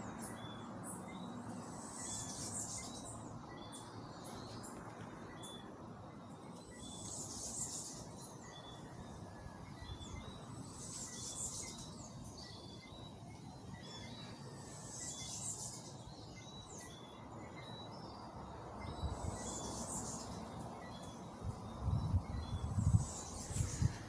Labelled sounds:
Bananaquit (Coereba flaveola)